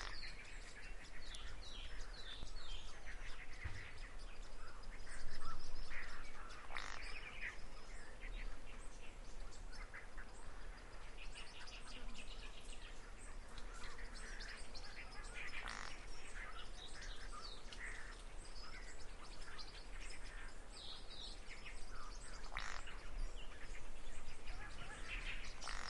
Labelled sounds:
Croaking Ground Dove (Columbina cruziana)
- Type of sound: song